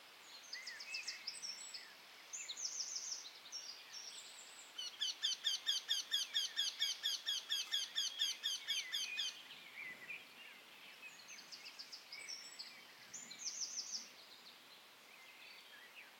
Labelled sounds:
Eurasian Wryneck (Jynx torquilla)
- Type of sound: song